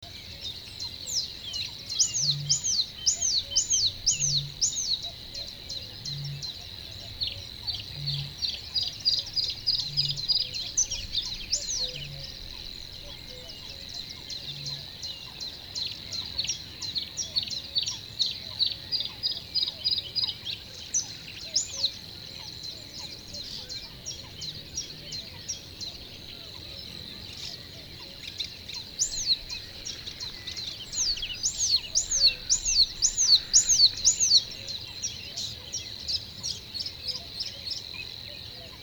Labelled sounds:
Bluethroat (Luscinia svecica)
- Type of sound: song
- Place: Cinqueux, Oise, Picardy, France
- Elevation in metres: 30
- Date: 1993-04-13 06:00